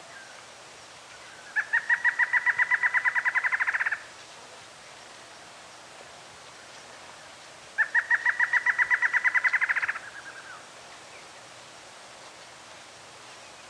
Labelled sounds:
Planalto Slaty Antshrike (Thamnophilus pelzelni)
- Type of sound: song